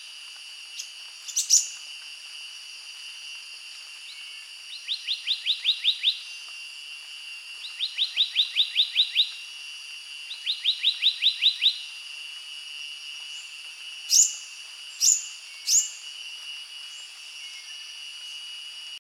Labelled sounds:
Black-naped Monarch (Hypothymis azurea)